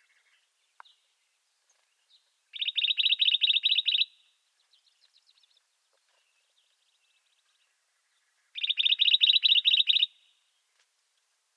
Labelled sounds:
Juniper Titmouse (Baeolophus ridgwayi)